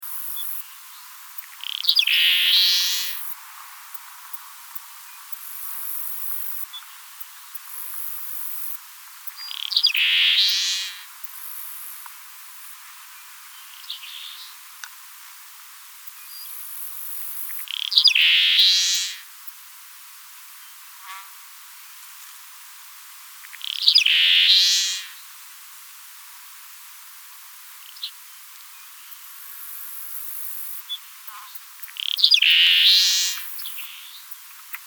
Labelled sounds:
Seaside Sparrow (Ammospiza maritima)
- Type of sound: song
- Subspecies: fisheri
- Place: Anahuac, Chambers County, Texas, United States
- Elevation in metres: 0
- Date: 2018-05-21
- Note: same individual as XC416451